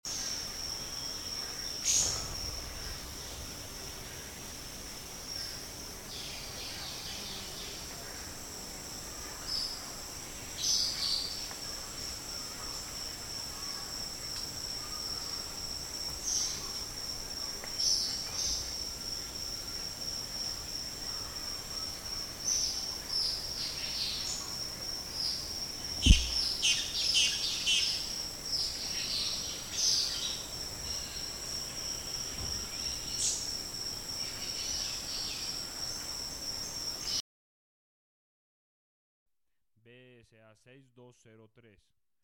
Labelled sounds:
Sulphury Flycatcher (Tyrannopsis sulphurea)
- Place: PNN Chiribiquete, cunaré- Amú, Colombia
- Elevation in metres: 350
- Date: 2001-01-02